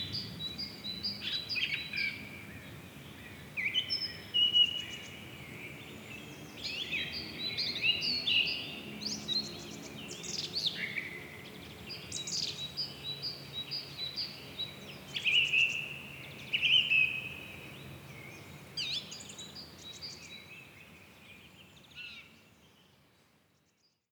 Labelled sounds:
Song Thrush (Turdus philomelos)
- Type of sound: song